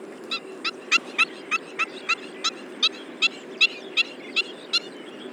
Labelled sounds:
Black-winged Stilt (Himantopus himantopus)
- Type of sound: call, flight call
- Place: San Tin Fishponds, New Territories, Hong Kong, China
- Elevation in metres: 0
- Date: 2020-11-19 08:30
- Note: Flushed by recordist